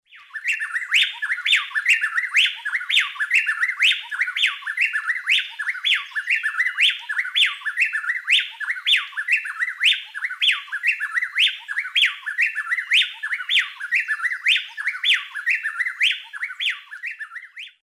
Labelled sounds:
Plain-tailed Wren (Pheugopedius euophrys)
- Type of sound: duet
- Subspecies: longipes
- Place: Napo: 'Cabañas San Isidro', 1-2 km SW Cosanga, Ecuador
- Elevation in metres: 2050
- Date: 1995-04-02
- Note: Moore et al. 2013: Bird Sounds of Ecuador DVD Similar to natural duet